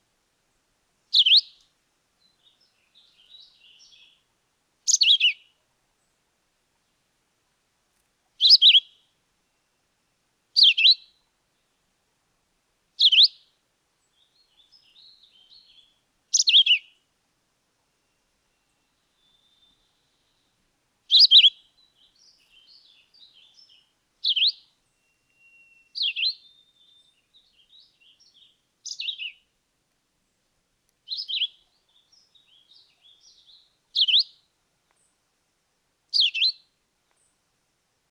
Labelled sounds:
Philadelphia Vireo (Vireo philadelphicus)
- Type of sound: song